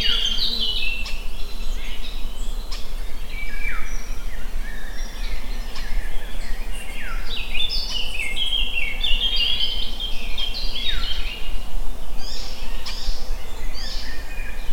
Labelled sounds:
Eurasian Golden Oriole (Oriolus oriolus)